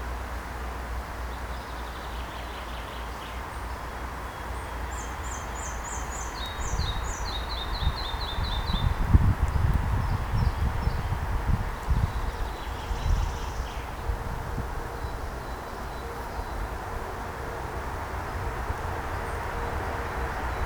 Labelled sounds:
Red-breasted Flycatcher (Ficedula parva)
- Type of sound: song